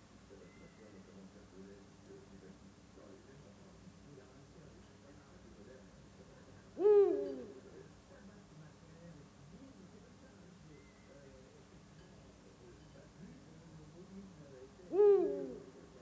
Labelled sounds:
Eurasian Eagle-Owl (Bubo bubo)
- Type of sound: song